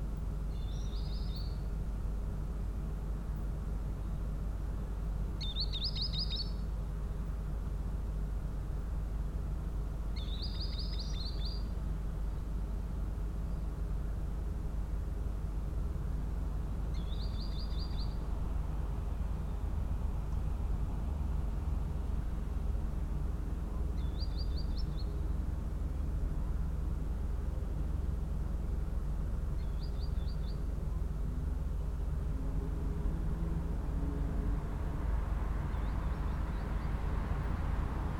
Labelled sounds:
Green Sandpiper (Tringa ochropus)
- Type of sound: nocturnal flight call